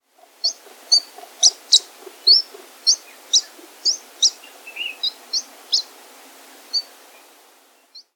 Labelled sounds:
Pin-tailed Whydah (Vidua macroura)
- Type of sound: flight call
- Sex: male
- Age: adult
- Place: Moqhaka Local Municipality, Northern Free State, Free State, South Africa
- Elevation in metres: 1300
- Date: 2021-03-05 05:30
- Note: Bird displaying with flapping wings along Vaal River